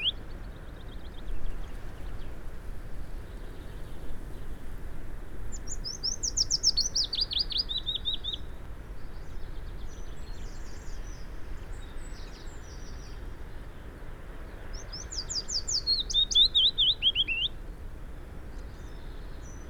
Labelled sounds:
Willow Warbler (Phylloscopus trochilus)
- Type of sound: song